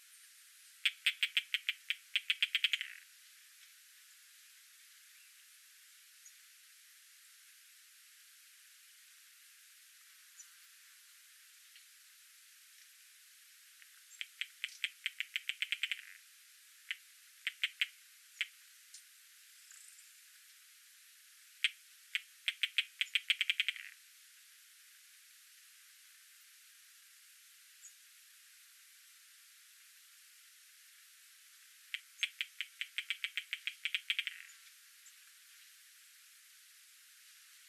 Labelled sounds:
Red-crested Cotinga (Ampelion rubrocristatus)
- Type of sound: call
- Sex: male
- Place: Reserva Bosque Hanne, Utuana, Loja, Ecuador
- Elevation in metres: 1400
- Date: 2015-01-15 13:30